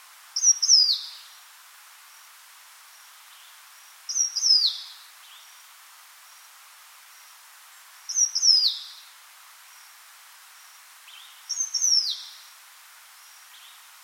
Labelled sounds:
Mountain Wagtail (Motacilla clara)
- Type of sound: call